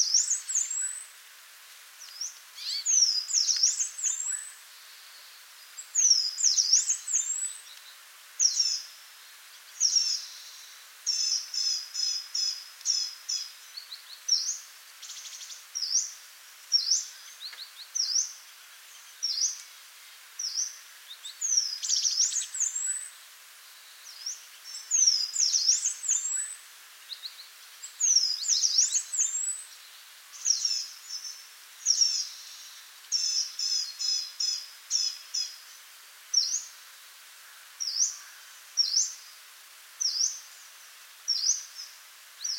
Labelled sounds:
Yellow-browed Warbler (Phylloscopus inornatus)